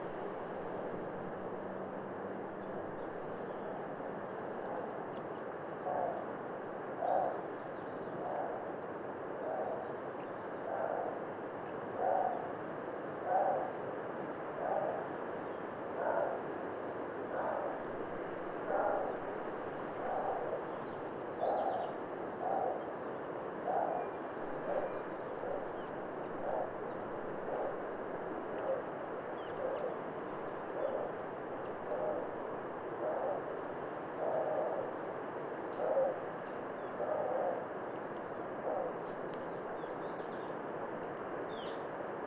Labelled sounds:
Bare-throated Tiger Heron (Tigrisoma mexicanum)
- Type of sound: song
- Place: Puerto Ceiba, Paraíso, Tabasco, Mexico
- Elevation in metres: 0
- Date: 2023-06-19 06:07